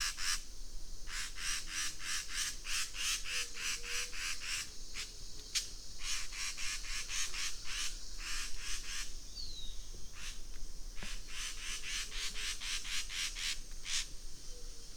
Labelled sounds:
Red-throated Ant Tanager (Habia fuscicauda)
- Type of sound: call
- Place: Matías Romero Avendaño, Oaxaca, Mexico
- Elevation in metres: 110
- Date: 2013-07-17 10:00
- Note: Tascam DR05 et Parabole Telinga mono - Amplified x10 with Audacity. Mexico, Rancho Quatro Hermano le 17 juillet 2013. Avec Manuel Grosselet